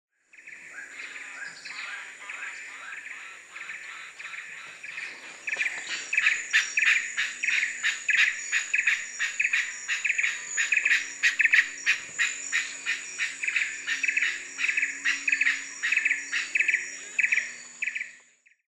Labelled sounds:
Black-and-red Broadbill (Cymbirhynchus macrorhynchos)
- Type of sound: call
- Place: Lower Kinabatangan River, Sabah, Borneo, Malaysia
- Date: 2017-02-13 16:30